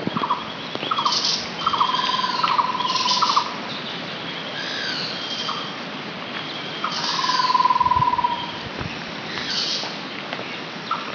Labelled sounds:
Blue-throated Barbet (Psilopogon asiaticus)
- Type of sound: song
- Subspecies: davisoni
- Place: Doi Pha Hom Pok National Park (near Mae Ngon), Fang District, Chiang Mai, Thailand
- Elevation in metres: 1400
- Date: 2014-07-22 14:30
- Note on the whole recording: Great Barbet "scream" in background and at end